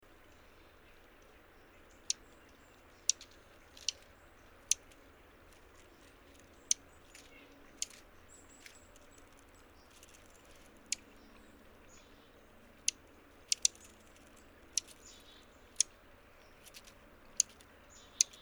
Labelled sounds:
Dark-eyed Junco (Junco hyemalis)
- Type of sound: call
- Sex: male
- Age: adult
- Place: Les Arends Forest Preserve, Kane County, Illinois, United States
- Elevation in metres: 200
- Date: 2020-12-15 09:39
- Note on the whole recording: Foraging on the ground on a river bank